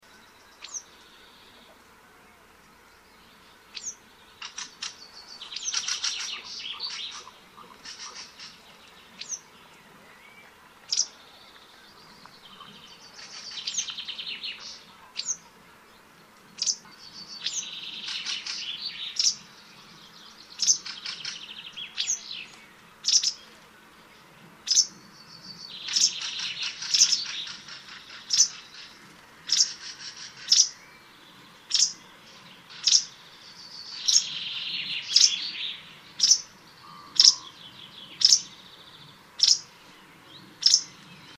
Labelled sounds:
White Wagtail (Motacilla alba)
- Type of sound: call
- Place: Hammarsudden, Brevik, Västergötland, Sweden
- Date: 2008-05-29